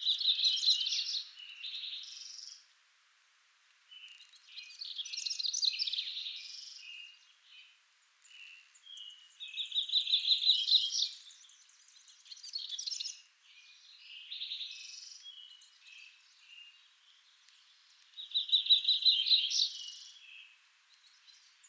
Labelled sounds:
Audubon's Warbler (Setophaga auduboni)
- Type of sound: song